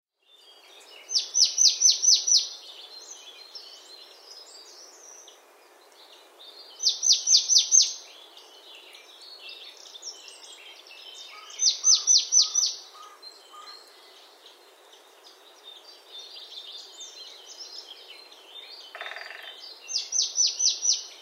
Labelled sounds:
Marsh Tit (Poecile palustris)
- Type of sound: song
- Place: Oude Rijs, Meijendel, Wassenaar, ZH, Netherlands
- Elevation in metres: 5
- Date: 2011-05-11 08:30
- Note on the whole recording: Oak wood. [52.115, 4.339]